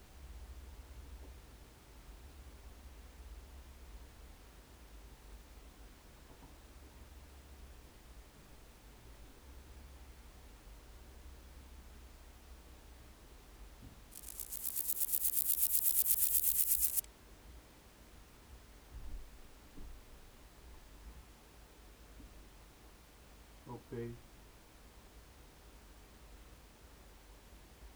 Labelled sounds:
Corsican Grasshopper (Chorthippus corsicus)
- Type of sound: calling song
- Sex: male
- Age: adult
- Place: Corsica, Col de Vergio, 28VII2006, France
- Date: 2006-08-26 14:04
- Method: studio recording
- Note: male B